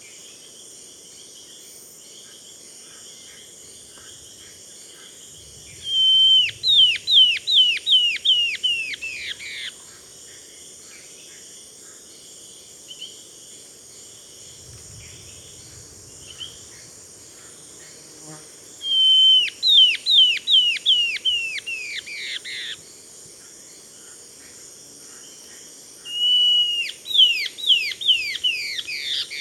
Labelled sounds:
White-breasted Antbird (Rhegmatorhina hoffmannsi)
- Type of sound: song